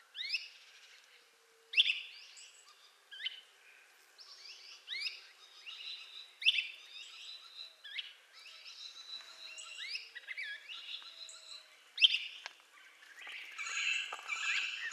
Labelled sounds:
Nutting's Flycatcher (Myiarchus nuttingi)
- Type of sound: dawn song